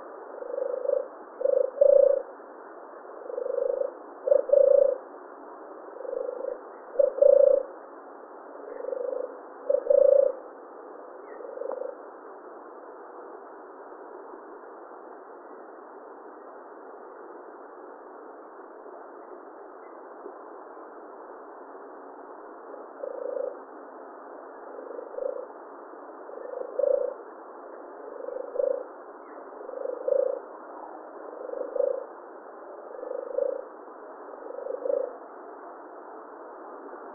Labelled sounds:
European Turtle Dove (Streptopelia turtur)
- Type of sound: song